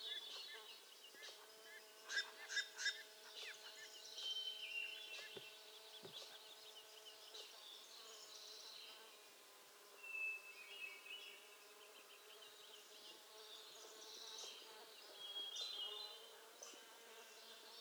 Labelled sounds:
Steller's Jay (Cyanocitta stelleri)
- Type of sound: call